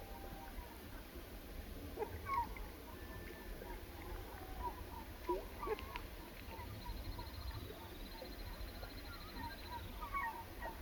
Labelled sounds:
Black Scoter (Melanitta americana)
- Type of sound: song